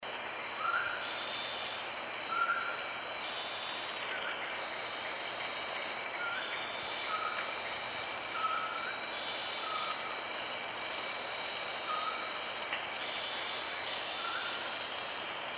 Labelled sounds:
Short-tailed Nighthawk (Lurocalis semitorquatus)
- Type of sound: call, song
- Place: Estação Ecológica de Murici, Murici, Alagoas, Brazil
- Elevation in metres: 580
- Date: 2002-10-10 17:30